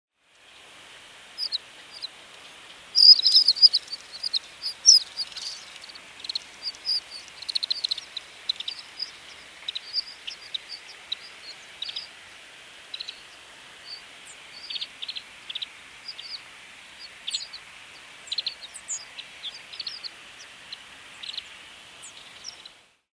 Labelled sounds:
Lapland Longspur (Calcarius lapponicus)
- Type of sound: flight call
- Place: Fiesta Island, San Diego, California, United States
- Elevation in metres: 0
- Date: 2012-11-27 07:30